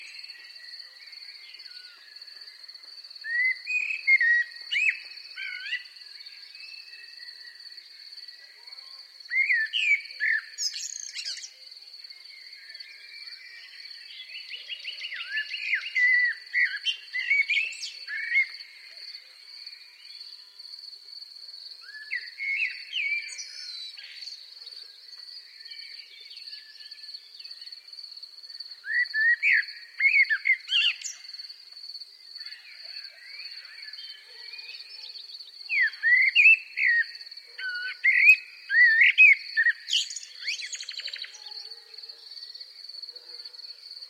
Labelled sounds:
Common Blackbird (Turdus merula)
- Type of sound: song
- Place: Aujols, Lot, Occitanie, France
- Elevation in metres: 240
- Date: 2019-04-20 20:30